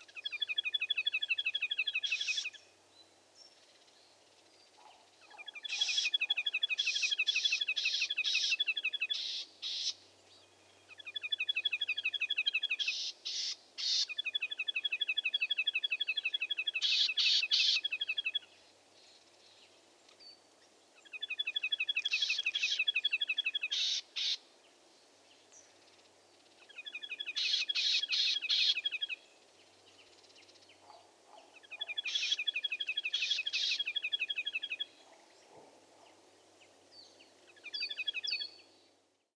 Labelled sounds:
Krüper's Nuthatch (Sitta krueperi)